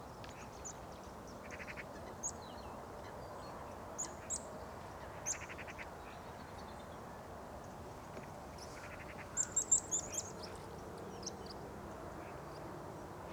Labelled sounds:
Water Pipit (Anthus spinoletta)
- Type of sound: flight call
- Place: Wijk bij Duurstede, Wijk bij Duurstede, Utrecht, Netherlands
- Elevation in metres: 4
- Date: 2022-10-30 11:22
- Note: Low over the recorder :-)